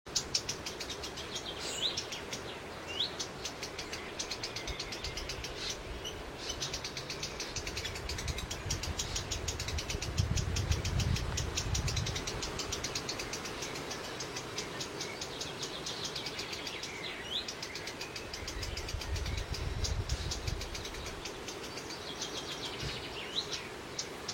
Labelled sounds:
Common Redstart (Phoenicurus phoenicurus)
- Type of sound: alarm call
- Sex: male
- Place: Richarville, Essonne, Île-de-France, France
- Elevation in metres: 140
- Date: 2012-06-15 14:30
- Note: Alarm call from a male above a garden hedge, a nest was probably inside (male and female have been watched several times in the same period, carrying food)